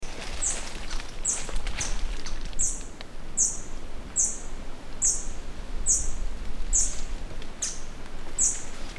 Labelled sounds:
Violet Sabrewing (Campylopterus hemileucurus)
- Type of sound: call
- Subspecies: hemileucurus
- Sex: male
- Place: Rancho San Francisco, above La Concordia, Chiapas, Mexico
- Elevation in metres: 1700
- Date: 2015-03-15 10:38